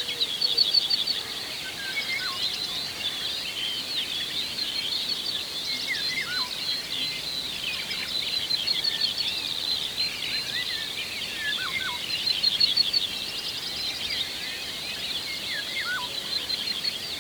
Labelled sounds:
Eurasian Golden Oriole (Oriolus oriolus)